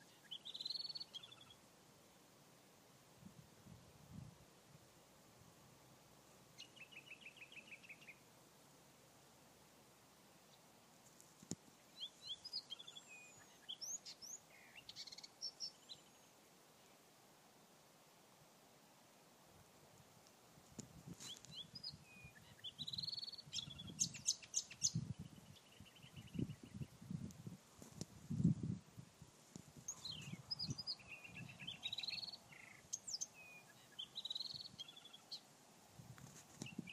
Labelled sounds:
Redthroat (Pyrrholaemus brunneus)
- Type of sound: imitation, song
- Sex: male
- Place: Araluen, Northern Territory, Australia
- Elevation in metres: 600
- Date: 2014-07-31 17:00
- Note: Recorded opportunistically using a iPhone 4S internal microphone and native voice memo app. I was mountain biking at the time so didn't have proper gear. No changes made to recording beyond conversion from M4A into MP3 format for Xeno Canto. Recorded in vegetated drainage line in open fire-scarred woodland. Granite substrate with poor soils. Regular rains over preceding 3 months gave good cover of annual grasses. Male Redthroat signing in Mulga close to my position. Female present foraging on the ground but did not call. Brown Honeyeater at site seemed agitated by Redthroat. Redthroat's song included much mimicry; species calls mimicked I could identity include Splendid Fairy Wren, Horsefields Cuckoo trill and Thornbills (Inland are common here). Also features the flute-like mechanical whistle of Crested Pigeon flight- the first time I have noticed a Redthroat mimic a non-vocal noise- this sound was the reason I stopped to record this bird. Redthroats are commonly encountered in woodland around Alice Springs so I have heard a lot of them. Had good views of male and female- all plumage appeared normal. During the 2014 winter Redthroats had a very good season breeding at locations they don't normally. The birds remained at this location until late September so may have bred